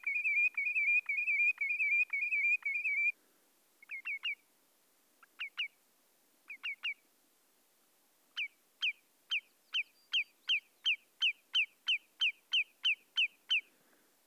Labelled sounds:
Lesser Yellowlegs (Tringa flavipes)
- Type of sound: alarm call, song
- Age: adult
- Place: Roche Moutonnee, North Slope, Alaska, United States
- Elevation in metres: 800
- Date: 2023-05-10 08:00